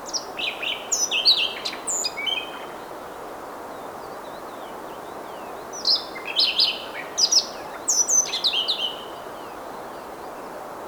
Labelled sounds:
Siberian Rubythroat (Calliope calliope)